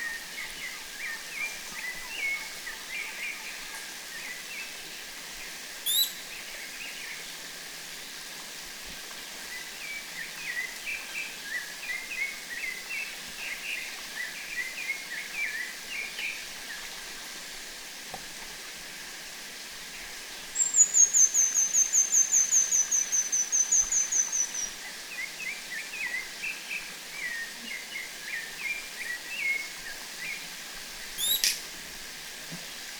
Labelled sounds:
Pin-tailed Manakin (Ilicura militaris)